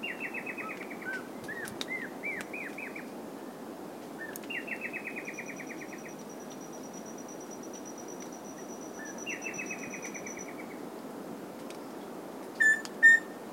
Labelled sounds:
Rufous-breasted Antthrush (Formicarius rufipectus)
- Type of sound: song